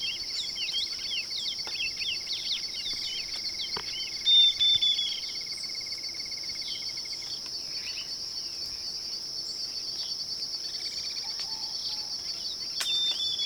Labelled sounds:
Southern Beardless Tyrannulet (Camptostoma obsoletum)
- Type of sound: song